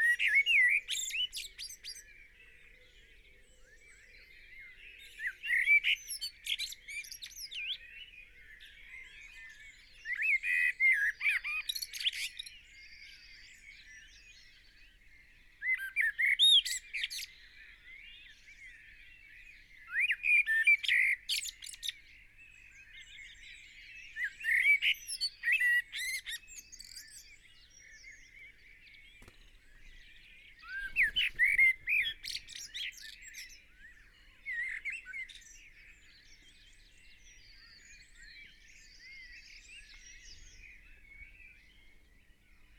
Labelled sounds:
Common Blackbird (Turdus merula)
- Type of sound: song